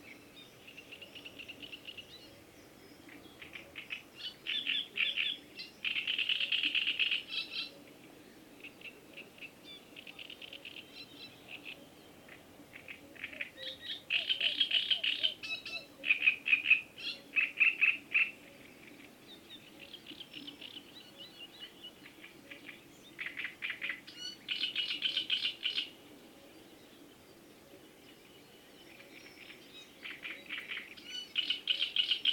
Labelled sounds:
Great Reed Warbler (Acrocephalus arundinaceus)
- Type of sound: song